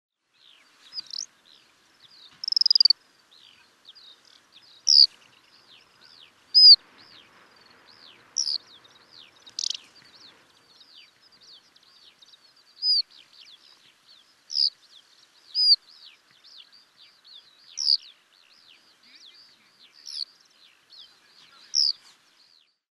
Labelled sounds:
Oriental Skylark (Alauda gulgula)
- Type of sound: call
- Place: Forested valley around Dulan, Qinghai, China
- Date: 2019-07-08 12:30